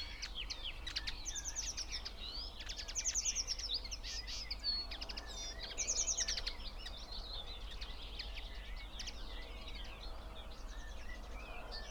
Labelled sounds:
Willow Warbler (Phylloscopus trochilus)
- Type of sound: song